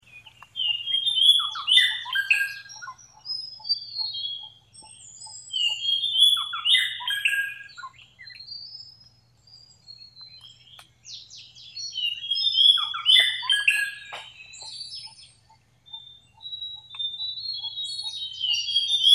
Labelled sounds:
Lesser Racket-tailed Drongo (Dicrurus remifer)
- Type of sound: song
- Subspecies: peracensis
- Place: Bukit Fraser, border of Pahang and Selangor, Malaysia
- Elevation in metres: 1200
- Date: 2015-08-15 07:00
- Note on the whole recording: early in the trail, bird not seen, maybe green magpie